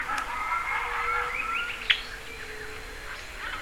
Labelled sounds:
Red-billed Scythebill (Campylorhamphus trochilirostris)
- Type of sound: ID certainty 100%. (Archiv. tape 378 side A track 8 seq. A)
- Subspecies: lafresnayanus